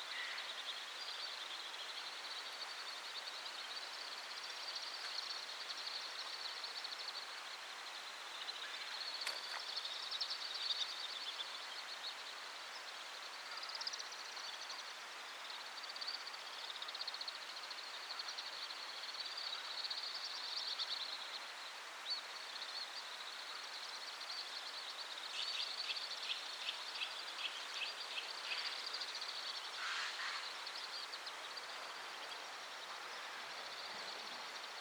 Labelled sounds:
Alpine Swift (Tachymarptis melba)
- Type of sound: call